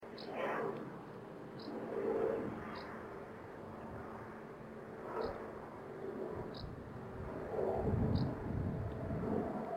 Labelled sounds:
Common House Martin (Delichon urbicum)
- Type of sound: flight call
- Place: WWT London Wetland Centre (near London), Greater London, England, United Kingdom
- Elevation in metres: 0
- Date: 2018-08-25 10:00
- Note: This was an attempt to record Sand Martins at London Wetland Centre. There were other spercies around (including Common Swift) and a lot of aircraft noise . I've edited it using Audacity but wanted to make sure that the calls were actually Sand Martins